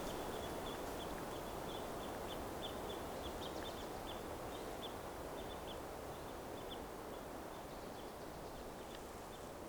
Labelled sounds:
Parrot Crossbill (Loxia pytyopsittacus)
- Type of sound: call, flight call
- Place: Prerow, Campsite, Mecklenburg-Vorpommern, Germany
- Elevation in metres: 10
- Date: 2014-02-10 12:15